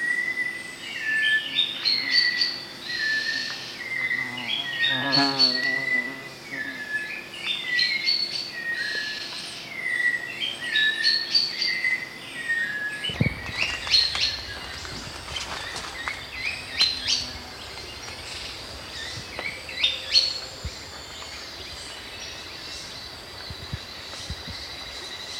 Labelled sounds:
Grey-throated Leaftosser (Sclerurus albigularis)